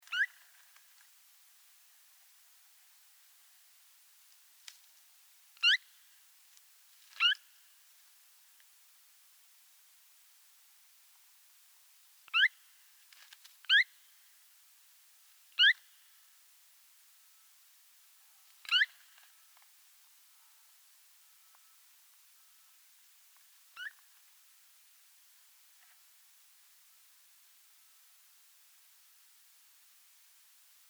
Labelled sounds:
Phainopepla (Phainopepla nitens)
- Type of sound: call
- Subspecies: lepida
- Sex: female
- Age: adult
- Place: San Bernardino National Wildlife Refuge, Cochise County, Arizona, United States
- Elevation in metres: 1100
- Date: 2020-12-09 13:36
- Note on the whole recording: female at a mistletoe clump in a mesquite; not sure if the Phainopepla is concerned about me, or about a Mockingbird that is also in the clump